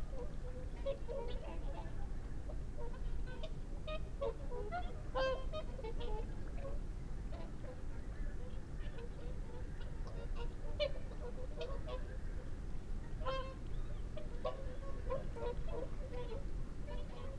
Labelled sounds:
Whooper Swan (Cygnus cygnus)